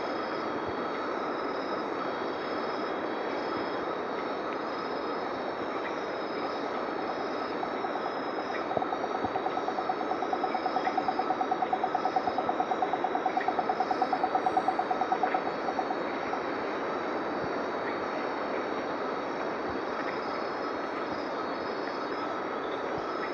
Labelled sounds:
Black-capped Screech Owl (Megascops atricapilla)